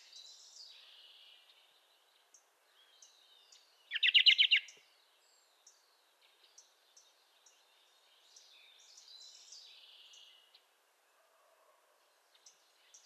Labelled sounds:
American Robin (Turdus migratorius)
- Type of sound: call